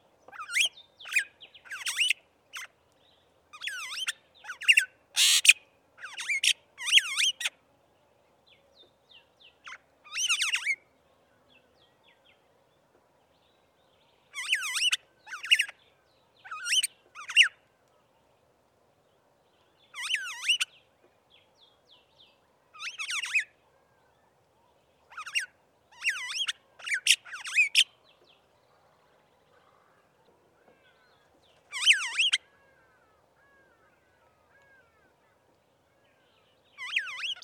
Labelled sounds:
Cape Starling (Lamprotornis nitens)
- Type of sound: song
- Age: adult
- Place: Ngciyo Pans, Eastern Cape, South Africa
- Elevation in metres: 10
- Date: 2021-09-04 10:30
- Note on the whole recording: Bird seen singing from the top of a bush on the roadside on a warm, calm morning in early Spring